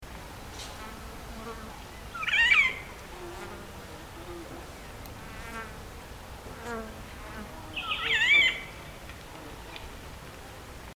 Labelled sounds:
African Golden Oriole (Oriolus auratus)
- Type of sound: song
- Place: Dzalanyama Forest Reserve, Lilongwe, Central Region, Malawi
- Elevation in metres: 1200
- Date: 2023-09-26